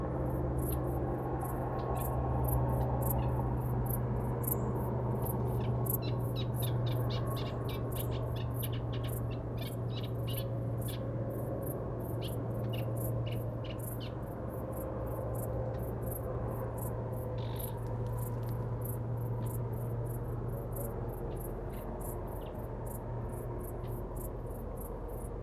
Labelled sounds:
Eurasian Reed Warbler (Acrocephalus scirpaceus)
- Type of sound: song
- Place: Mykolaiv, Mykolaivs'kyi district, Lviv Oblast, Ukraine
- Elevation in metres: 280
- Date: 2023-08-02 21:30